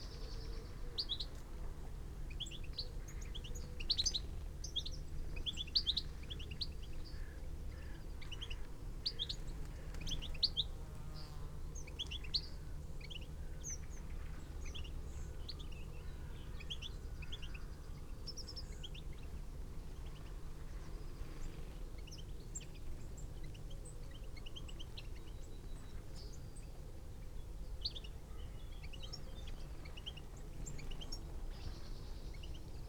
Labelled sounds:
European Goldfinch (Carduelis carduelis)